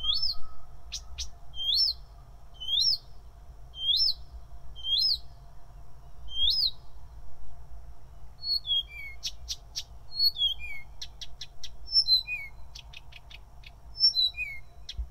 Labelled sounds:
Blyth's Reed Warbler (Acrocephalus dumetorum)